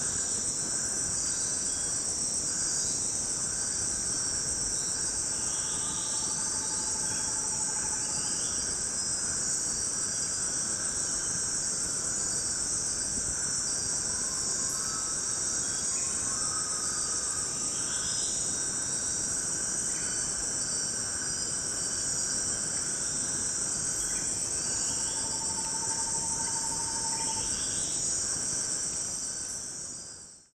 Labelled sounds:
Foothill Screech Owl (Megascops roraimae)
- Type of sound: song